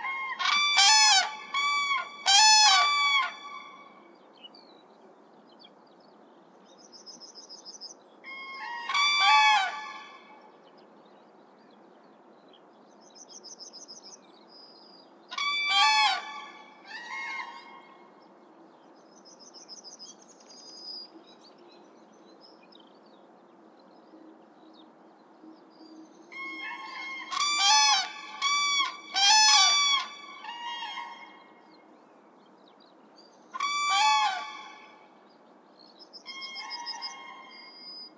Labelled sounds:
Common Crane (Grus grus)
- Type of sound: call